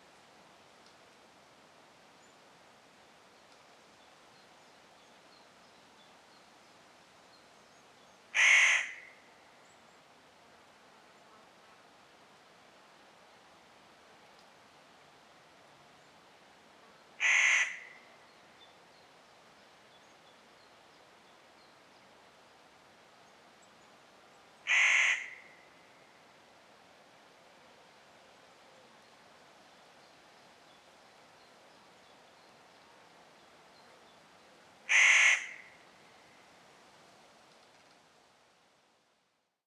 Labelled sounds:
Spotted Nutcracker (Nucifraga caryocatactes)
- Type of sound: call